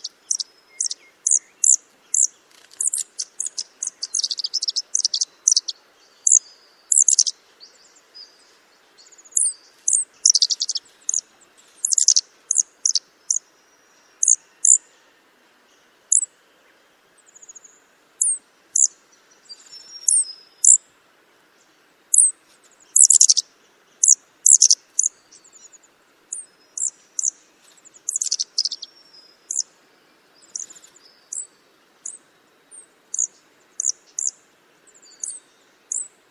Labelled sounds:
Superb Fairywren (Malurus cyaneus)
- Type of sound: Call and alarm call